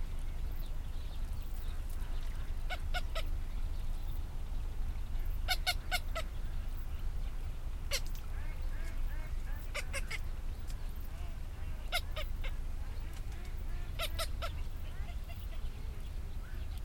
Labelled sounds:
Little Bittern (Ixobrychus minutus)
- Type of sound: begging call